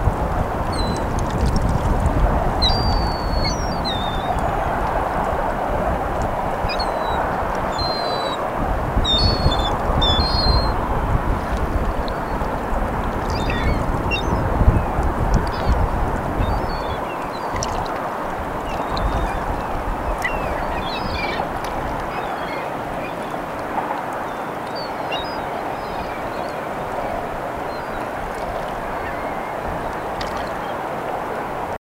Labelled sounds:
Ring-billed Gull (Larus delawarensis)
- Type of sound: call